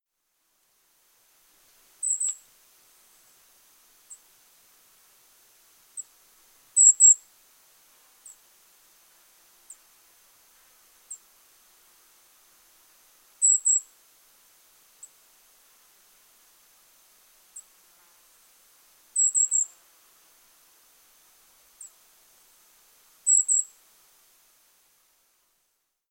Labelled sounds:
Golden-crowned Kinglet (Regulus satrapa)
- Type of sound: call
- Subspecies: olivaceus
- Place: Deer Park Campground, Olympic National Park, Washington, United States
- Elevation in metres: 1600
- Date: 2015-08-19 12:30